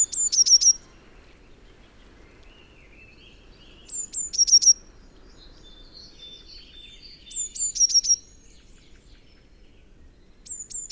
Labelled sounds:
Eurasian Blue Tit (Cyanistes caeruleus)
- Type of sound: song